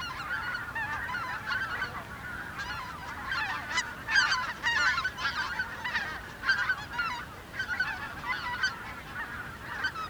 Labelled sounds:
Greater White-fronted Goose (Anser albifrons)
- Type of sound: flight call